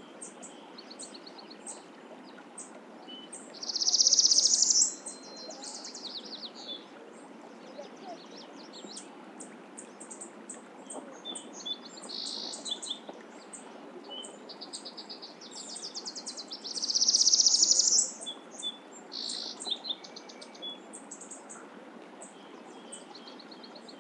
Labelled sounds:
Northern Parula (Setophaga americana)
- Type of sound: song